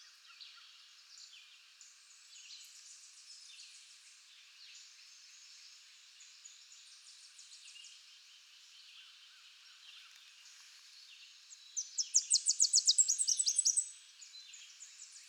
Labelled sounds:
Tennessee Warbler (Leiothlypis peregrina)